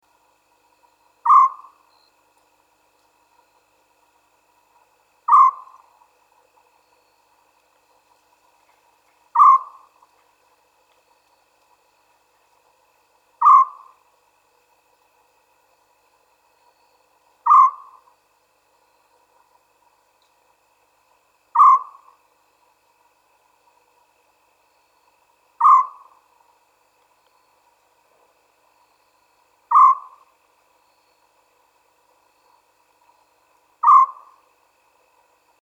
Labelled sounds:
African Scops Owl (Otus senegalensis)
- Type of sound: song
- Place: Nkondo Camp, Chiundaponde, Northern Province, Zambia
- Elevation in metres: 1200
- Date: 2022-09-19 18:30